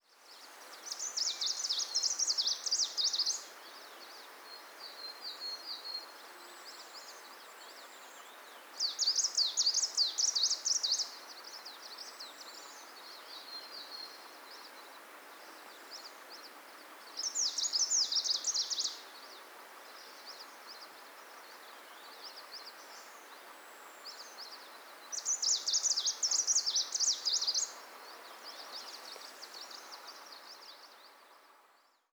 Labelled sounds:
Greenish Warbler (Phylloscopus trochiloides)
- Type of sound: song
- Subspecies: viridanus
- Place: Balshoye Almatinskyi Ozera and further down to Almaty, Kazakhstan
- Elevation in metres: 2600
- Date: 2023-06-13 08:00